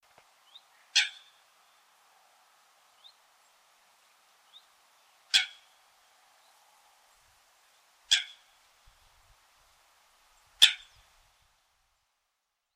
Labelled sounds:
Eurasian Coot (Fulica atra)
- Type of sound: call
- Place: Ashton Keynes, Gloucestershire, England, United Kingdom
- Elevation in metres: 80
- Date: 2014-08-03 17:00